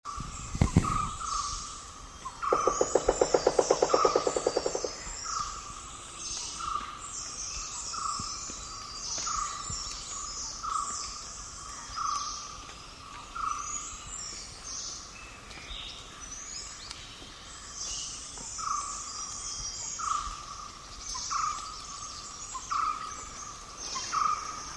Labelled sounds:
White-bellied Woodpecker (Dryocopus javensis)
- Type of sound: drumming
- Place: Thattekad, Ernakulam, Kerala, India
- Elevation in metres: 40
- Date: 2016-01-16 09:00